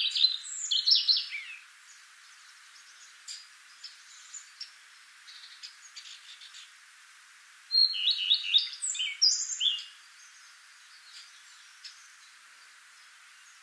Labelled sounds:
Common Redstart (Phoenicurus phoenicurus)
- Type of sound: Song